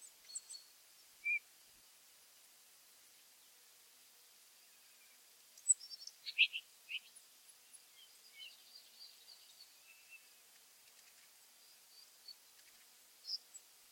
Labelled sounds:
Semicollared Flycatcher (Ficedula semitorquata)
- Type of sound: song